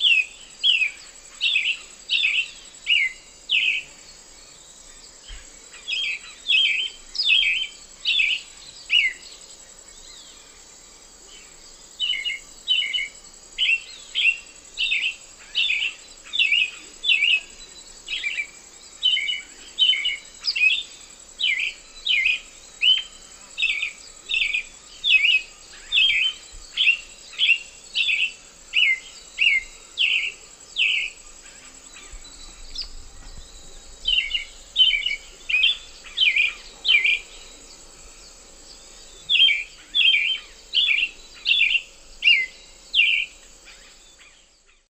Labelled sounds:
Black-billed Thrush (Turdus ignobilis)
- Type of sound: song